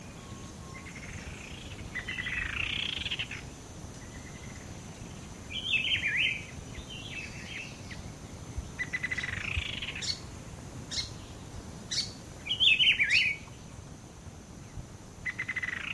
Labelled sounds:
Rusty-winged Antwren (Herpsilochmus frater)
- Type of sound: song
- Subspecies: frater
- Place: Cerro La Cumbre, Turiamo, Aragua, Venezuela
- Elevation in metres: 475
- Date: 1985-05-03